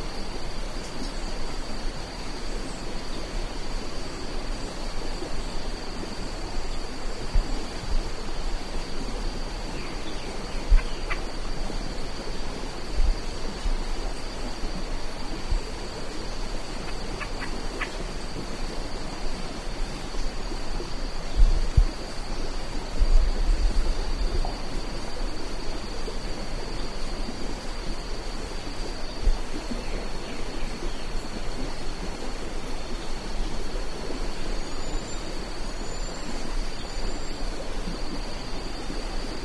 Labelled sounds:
Henna-capped Foliage-gleaner (Clibanornis rectirostris)